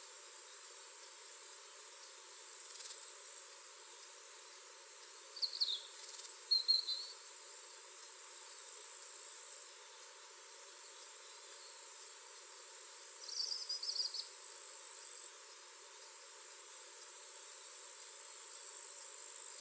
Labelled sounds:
European Robin (Erithacus rubecula)
- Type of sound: song